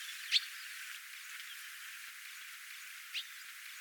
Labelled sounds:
Wire-tailed Swallow (Hirundo smithii)
- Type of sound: flight call
- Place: Bariadi, Shinyanga Region, Tanzania
- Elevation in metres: 1600
- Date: 2018-06-12 08:00